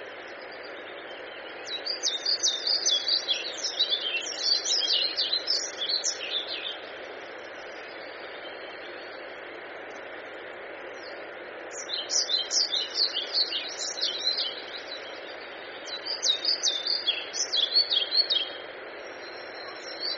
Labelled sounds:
European Pied Flycatcher (Ficedula hypoleuca)
- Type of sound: song